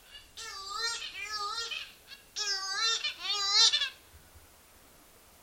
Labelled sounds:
Scopoli's Shearwater (Calonectris diomedea)
- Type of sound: song
- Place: Hyères, Var, Provence-Alpes-Côte d'Azur, France
- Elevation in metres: 40
- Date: 2017-06-13 00:30